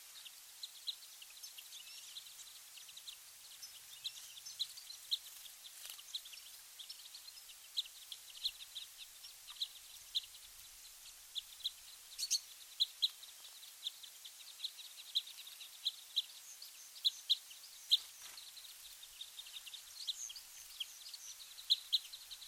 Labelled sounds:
Red Crossbill (Loxia curvirostra)